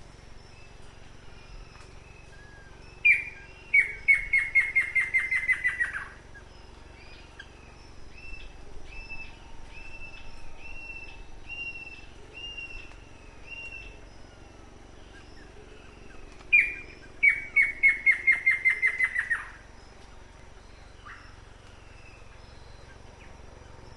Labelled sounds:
White-lined Antbird (Myrmoborus lophotes)
- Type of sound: song